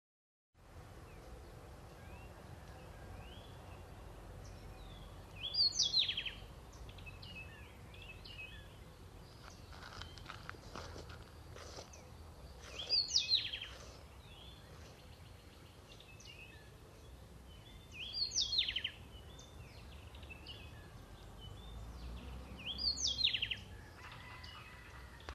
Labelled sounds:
Happy Wren (Pheugopedius felix)
- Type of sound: call
- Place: Jungle Melaque, Cihuatlán, Jalisco, Mexico
- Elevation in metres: 70
- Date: 2020-05-03 09:30